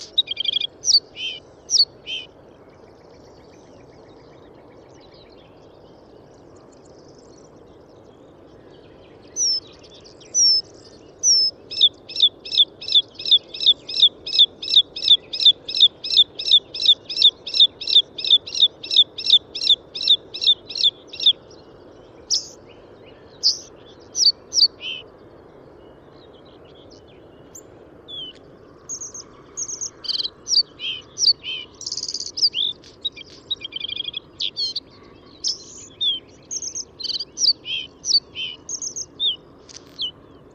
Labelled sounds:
Bluethroat (Luscinia svecica)
- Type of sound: song